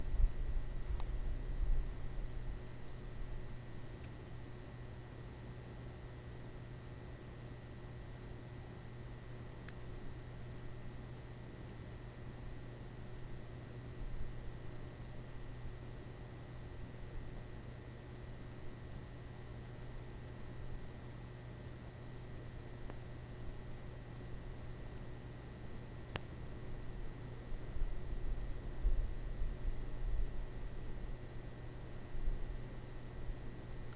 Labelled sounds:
Goldcrest (Regulus regulus)
- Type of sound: call
- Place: Donske, Ukraine
- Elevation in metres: 280
- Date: 2019-10-14 16:30